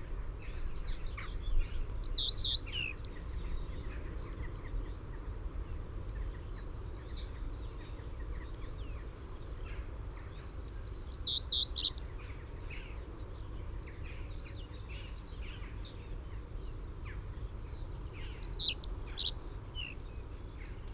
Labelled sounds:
Common Reed Bunting (Emberiza schoeniclus)
- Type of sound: song